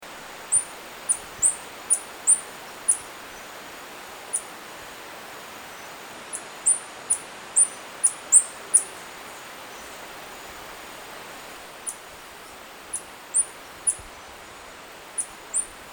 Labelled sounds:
Tooth-billed Hummingbird (Androdon aequatorialis)
- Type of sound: song
- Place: Lower Valle de Anchicaya, off Valle del Cauca, Colombia
- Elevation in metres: 600
- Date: 2017-08-30 16:00
- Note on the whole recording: at lek